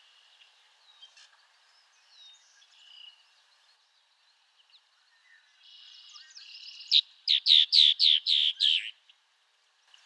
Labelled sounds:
Red-winged Blackbird (Agelaius phoeniceus)